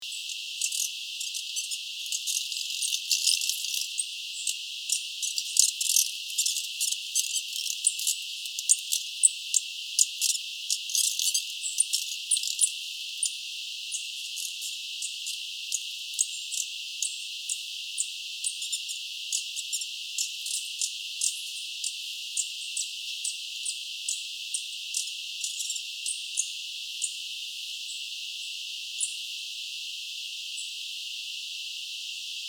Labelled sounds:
Tourmaline Sunangel (Heliangelus exortis)
- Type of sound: call
- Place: Guango Lodge, Napo, Ecuador
- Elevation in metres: 1600
- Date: 2008-01-11 16:45
- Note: calls from multiple birds during agressive intra-species interactions at feeders; river and road noise filtered out